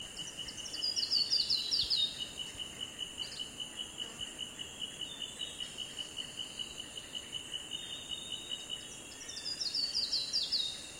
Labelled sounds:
Green Crombec (Sylvietta virens)
- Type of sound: song
- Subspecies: flaviventris
- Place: Parc National du Banco, Ivory Coast
- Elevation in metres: 30
- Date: 2016-07-01 11:00